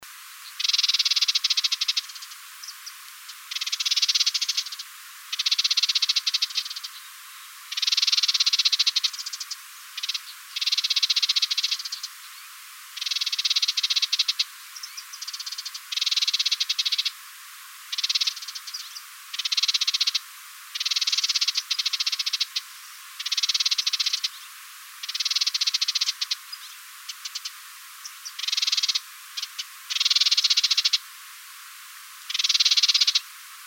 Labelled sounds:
Melodious Warbler (Hippolais polyglotta)
- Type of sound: alarm call
- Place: Barragem do Roxo, Beja, Portugal
- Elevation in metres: 150
- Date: 2018-07-24 09:30